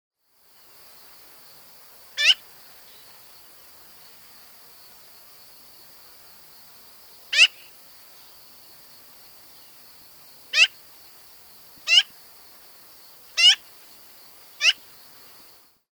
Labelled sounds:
Yellow-billed Magpie (Pica nuttalli)
- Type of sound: call
- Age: adult
- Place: Peachtree Rd, Monterey County, California, United States
- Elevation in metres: 440
- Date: 2022-04-06 09:17